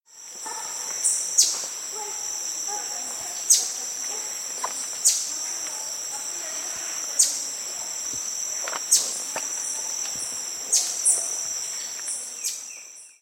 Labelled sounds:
Green Honeycreeper (Chlorophanes spiza)
- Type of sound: call
- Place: Montsinéry, sentier du bagne des Annamites, French Guiana
- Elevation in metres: 20
- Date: 2019-07-29 10:00
- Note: Calls from unseen bird. ID uncertain but based on strong similarities with XC66193 (among others)